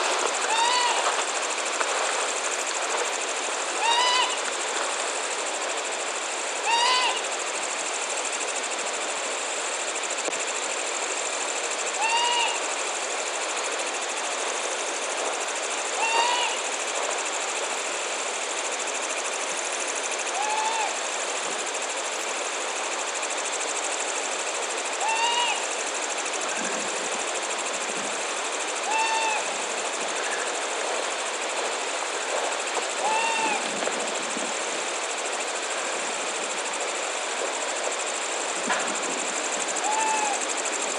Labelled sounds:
Japanese Scops Owl (Otus semitorques)
- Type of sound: Call
- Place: Yambaru National Park: Accommodation, Okinawa, Japan
- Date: 2019-12-15 22:13